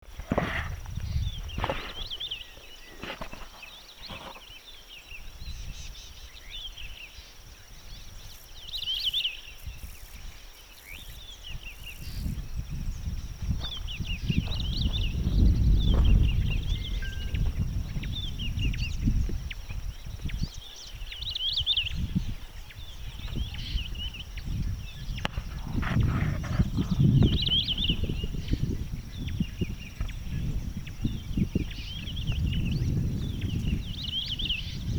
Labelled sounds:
Ashy Cisticola (Cisticola cinereolus)
- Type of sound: song
- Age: adult
- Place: Tsavo West National Park, Kenya
- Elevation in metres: 850
- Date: 2020-11-22 11:52